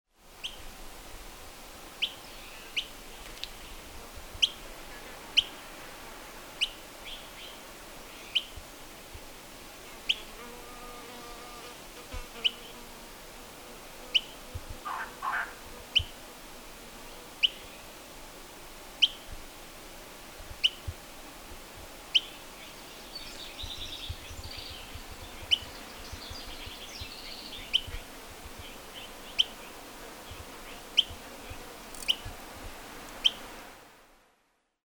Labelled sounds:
Pine Flycatcher (Empidonax affinis)
- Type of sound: call
- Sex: female
- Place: Aliso Spring, Pima County, Arizona, United States
- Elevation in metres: 1700
- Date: 2016-06-01 10:15
- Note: Calls given while foraging and collecting nesting material in juniper and oak trees in a lush canyon. First United States record for this species, now present for at least a few days